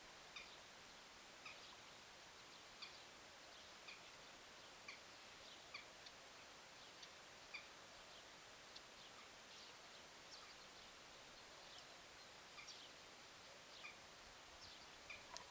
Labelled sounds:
Common Moorhen (Gallinula chloropus)
- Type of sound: call
- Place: Riyadh, Ar-Riyad, Riyadh Province, Saudi Arabia
- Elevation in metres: 480
- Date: 2021-05-07 06:00